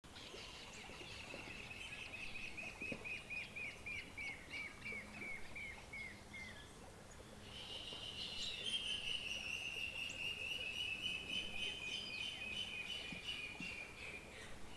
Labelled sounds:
Pacific Hornero (Furnarius cinnamomeus)
- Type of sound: duet, song
- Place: Loja, Ecuador
- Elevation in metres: 480
- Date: 2013-10-22 08:00